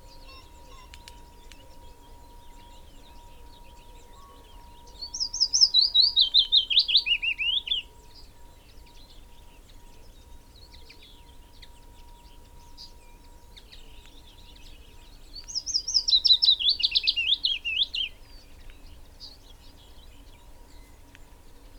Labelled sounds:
Willow Warbler (Phylloscopus trochilus)
- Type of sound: song